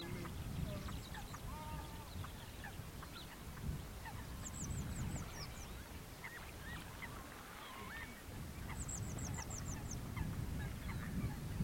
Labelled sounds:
Eastern Yellow Wagtail (Motacilla tschutschensis)
- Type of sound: nocturnal flight call, song
- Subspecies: macronyx
- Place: Bayankhongor, Mongolia
- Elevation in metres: 1200
- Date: 2017-05-25 09:00